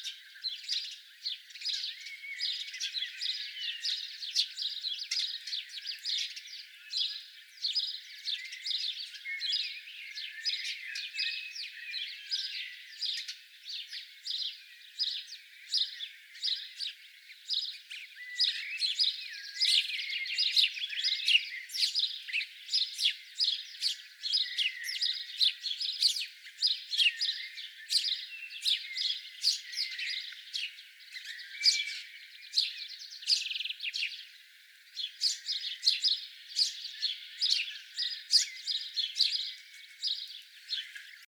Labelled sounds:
Eurasian Tree Sparrow (Passer montanus)
- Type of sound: call